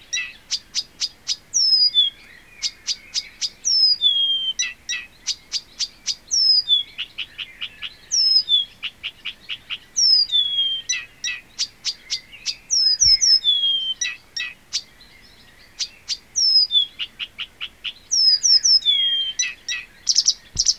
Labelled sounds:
Blyth's Reed Warbler (Acrocephalus dumetorum)
- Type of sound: song